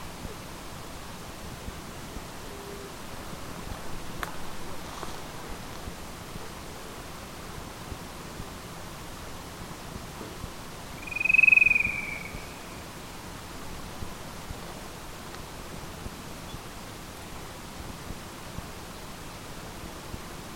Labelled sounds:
Fan-tailed Cuckoo (Cacomantis flabelliformis)